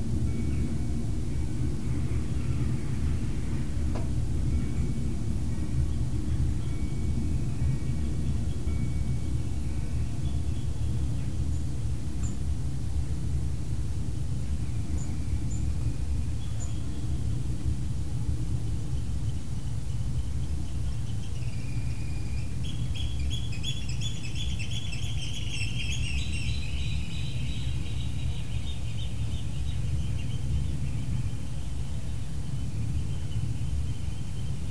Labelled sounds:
Eurasian Oystercatcher (Haematopus ostralegus)
- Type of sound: flight call